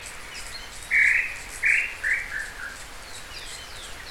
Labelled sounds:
Tataupa Tinamou (Crypturellus tataupa)
- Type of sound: song
- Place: Boa Nova dry area, Bahia, Brazil
- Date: 2004-02-04 09:00
- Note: ID certainty 90%. (Archiv. tape 307 side A track 6 seq. A)